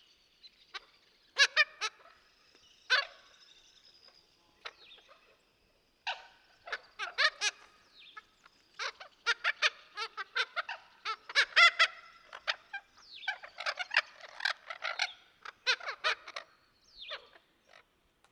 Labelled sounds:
Maroon-fronted Parrot (Rhynchopsitta terrisi)
- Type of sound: call